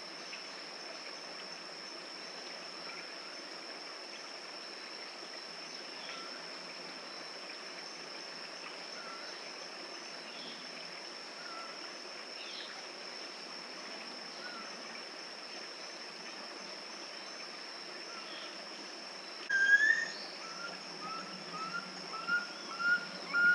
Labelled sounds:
Uniform Crake (Amaurolimnas concolor)
- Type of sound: song